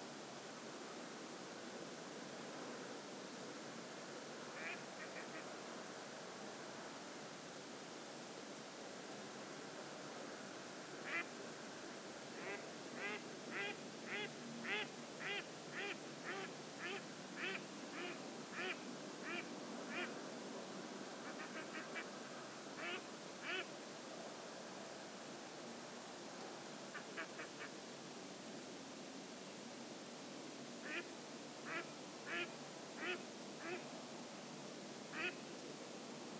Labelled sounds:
Mallard (Anas platyrhynchos)